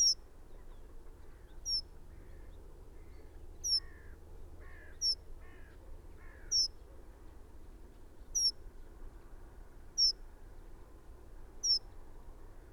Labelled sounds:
Dunnock (Prunella modularis)
- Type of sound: call